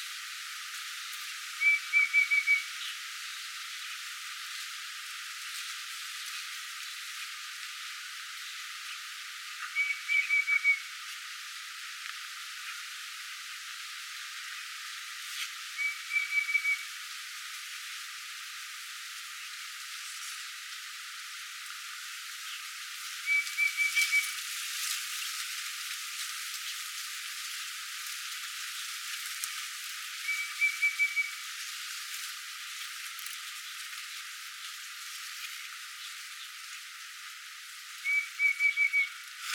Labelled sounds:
Rufous-capped Babbler (Cyanoderma ruficeps)
- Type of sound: song